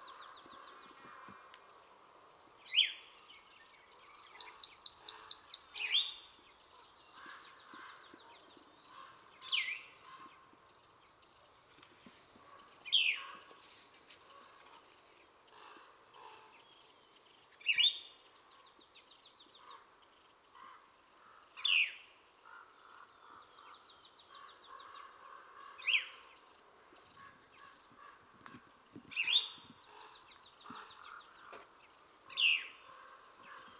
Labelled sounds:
Plumbeous Vireo (Vireo plumbeus)
- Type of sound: song